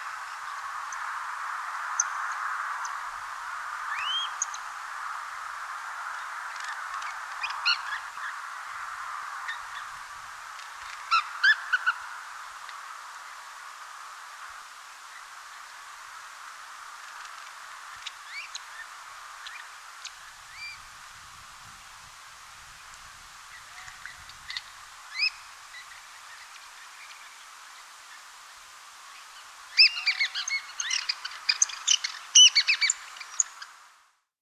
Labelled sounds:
Ash-breasted Tit-Tyrant (Anairetes alpinus)
- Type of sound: call
- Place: Abra Malaga area, Cuzco, Peru
- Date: 2009-08-02 08:00
- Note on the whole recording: ID certainty 100%. (Archiv. tape 547 side A track 174 seq. A)